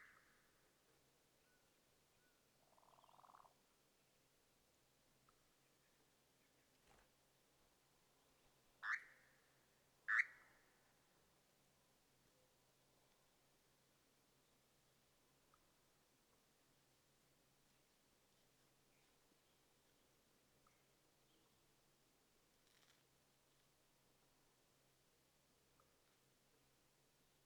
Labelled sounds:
European Nightjar (Caprimulgus europaeus)